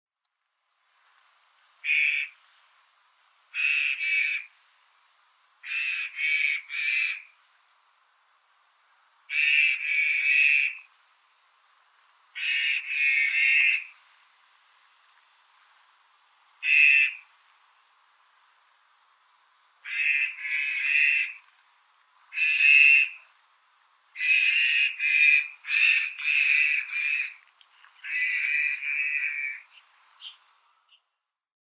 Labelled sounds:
Black-collared Starling (Gracupica nigricollis)
- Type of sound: call
- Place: Luojing Water Conservation Forest, Shanghai, China
- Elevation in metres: 0
- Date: 2020-07-19 15:00